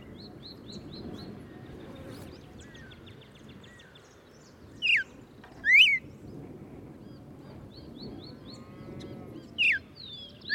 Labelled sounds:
Red-crested Cardinal (Paroaria coronata)
- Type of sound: song